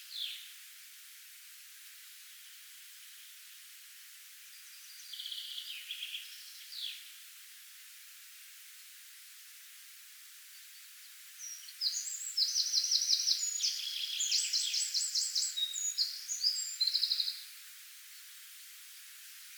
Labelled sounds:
Eurasian Wren (Troglodytes troglodytes)
- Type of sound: song